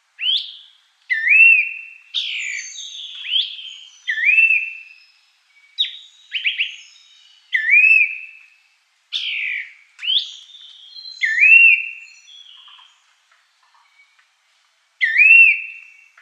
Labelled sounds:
Streaked Wren-Babbler (Gypsophila brevicaudata)
- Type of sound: song